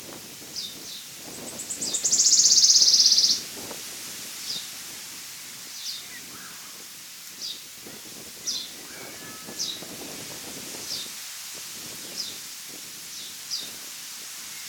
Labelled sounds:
Wood Warbler (Phylloscopus sibilatrix)
- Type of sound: song
- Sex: male
- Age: adult
- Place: Pag, Općina Pag, Zadar County, Croatia
- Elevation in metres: 20
- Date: 2022-06-11 19:05
- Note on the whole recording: song at 0:1 - 0:21 - 0:42